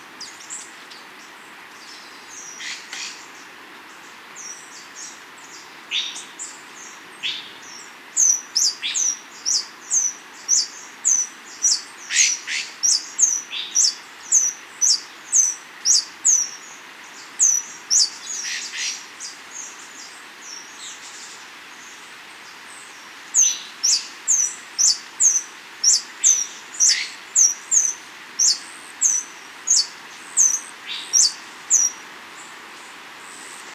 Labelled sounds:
Scale-throated Hermit (Phaethornis eurynome)
- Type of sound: call